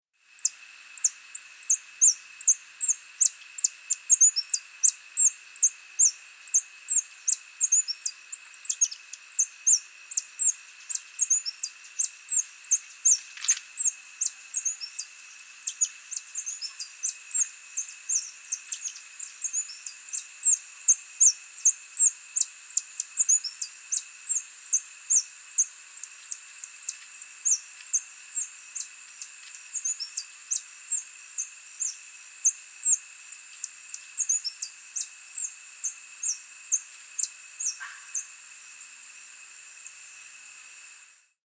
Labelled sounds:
Stripe-throated Hermit (Phaethornis striigularis)
- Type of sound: song
- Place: La Selva biological station, Heredia, Costa Rica
- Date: 2010-03-13 16:00